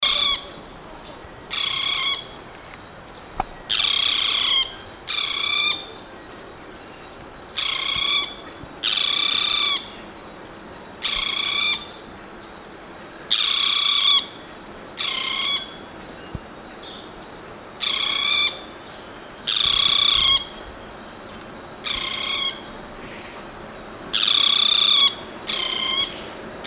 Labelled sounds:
Boat-billed Flycatcher (Megarynchus pitangua)
- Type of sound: call
- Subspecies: mexicanus
- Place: Los Lagos, Alajuela. Costa Rica, Costa Rica
- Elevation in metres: 800
- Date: 2010-12-21 08:35